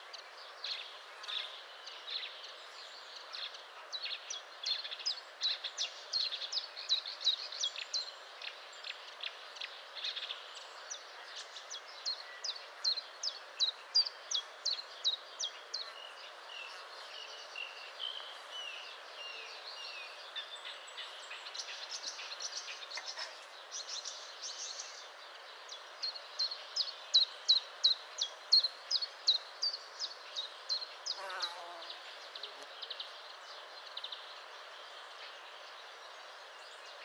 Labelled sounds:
Marsh Warbler (Acrocephalus palustris)
- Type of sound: song